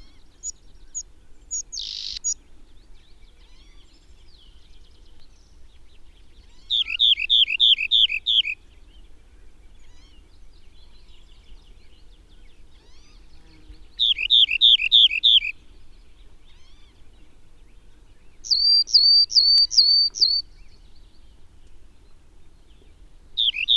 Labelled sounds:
Rock Wren (Salpinctes obsoletus)
- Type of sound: song